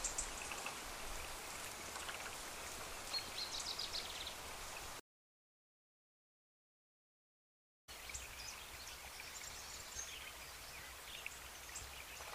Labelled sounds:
Lesser Spotted Woodpecker (Dryobates minor)